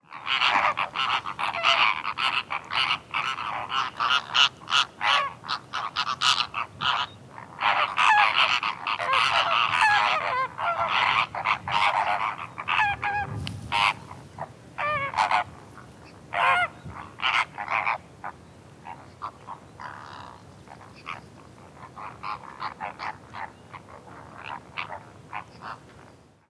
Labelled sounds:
Greater Flamingo (Phoenicopterus roseus)
- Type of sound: call
- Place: Salinas da Ribeira do Almargem, Tavira, Faro, Portugal
- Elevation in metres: 0
- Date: 2021-09-13 10:19